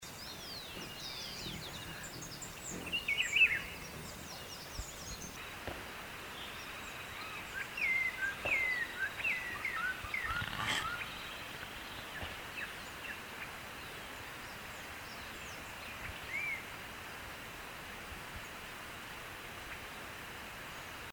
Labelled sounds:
Rufous-browed Peppershrike (Cyclarhis gujanensis)
- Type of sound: song
- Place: San Luis de Gaceno_Cuchilla de San Agustin, Colombia
- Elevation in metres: 1200
- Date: 2010-11-11 08:00